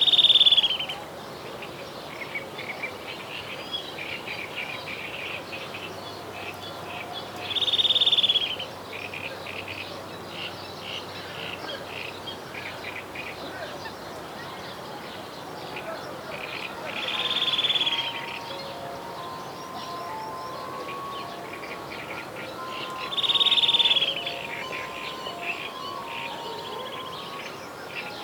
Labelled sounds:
Iraq Babbler (Argya altirostris)
- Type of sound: song